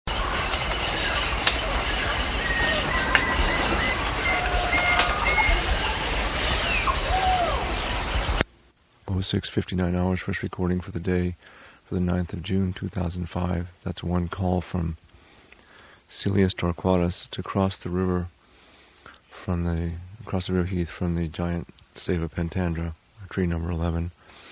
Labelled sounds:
Ringed Woodpecker (Celeus torquatus)
- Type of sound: call?
- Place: Heath River Wildlife Center, Rio Heath, La Paz, Bolivia
- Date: 2005-06-09 6:59
- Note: alternate, fast call, as on Peruvian side of Rio Heath